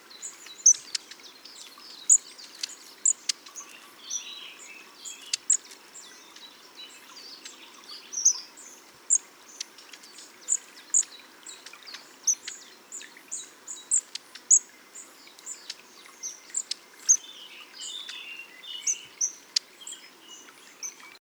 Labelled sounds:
Long-tailed Tit (Aegithalos caudatus)
- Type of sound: call